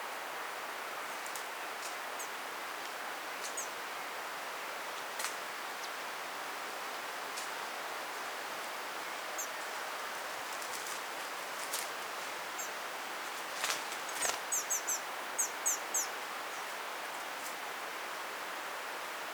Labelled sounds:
Common Chaffinch (Fringilla coelebs)
- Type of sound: call